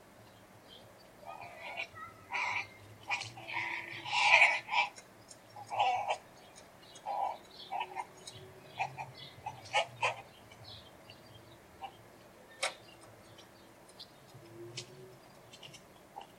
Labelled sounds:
Hooded Crow (Corvus cornix)
- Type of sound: subsong
- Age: juvenile
- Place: Berlin-Kreuzberg, Germany
- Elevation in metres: 40
- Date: 2022-06-23 08:30
- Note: Juvenile Hooded crows (Corvus cornix) explore the feeding ground. Urban enviroment with basswood, maple, and plane trees and various bushes nearby. Roof area with gravel. Clear sky, light sw wind, ca. 21°C. Recorded with a small, hidden recorder set to continuous recording with ALC. Moderate NR, amplification and HPF applied